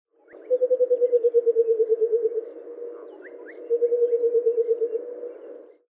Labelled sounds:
White-browed Coucal (Centropus superciliosus)
- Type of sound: song
- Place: South of Yabello, Ethiopia
- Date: 2015-12-15 15:00